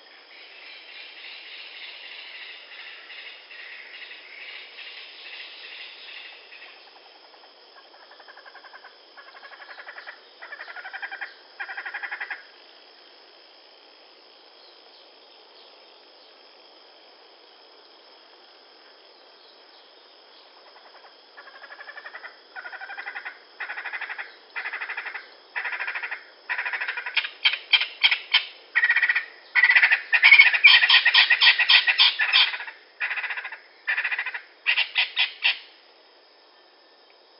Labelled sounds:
Hildebrandt's Spurfowl (Pternistis hildebrandti)
- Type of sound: song